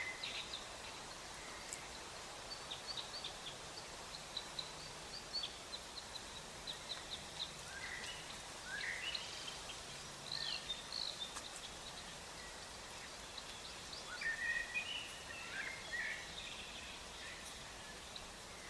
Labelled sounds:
Red Crossbill (Loxia curvirostra)